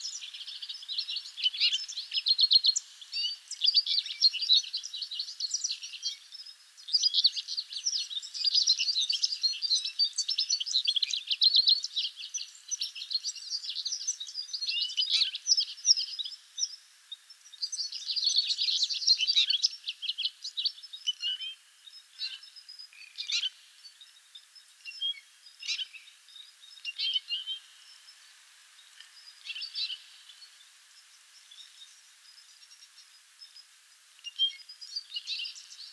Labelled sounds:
Lawrence's Goldfinch (Spinus lawrencei)